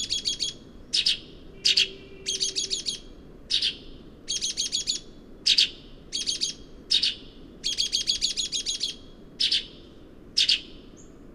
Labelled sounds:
Sultan Tit (Melanochlora sultanea)
- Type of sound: call?